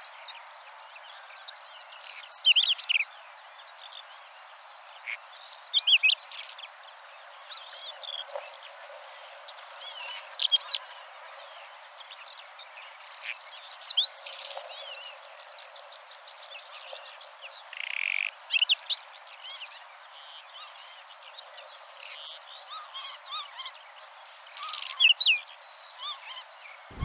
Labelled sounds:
Whinchat (Saxicola rubetra)
- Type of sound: song